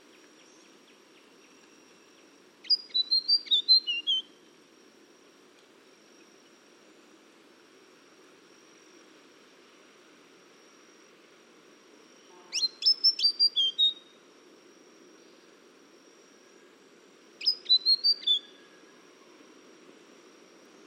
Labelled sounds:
Arafura Fantail (Rhipidura dryas)
- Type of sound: song
- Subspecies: semicollaris
- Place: Camplong Forest Patch, West Timor, Indonesia
- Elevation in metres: 240
- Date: 2017-06-21 09:30